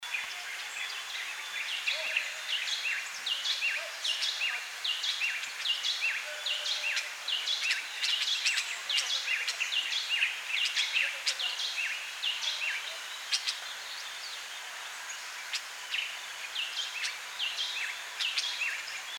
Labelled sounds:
Chubb's Cisticola (Cisticola chubbi)
- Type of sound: song
- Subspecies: chubbi
- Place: Big clearing near Rondo, Kakamega Forest, Kakamega County, Kenya
- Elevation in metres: 1600
- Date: 2018-11-24 09:55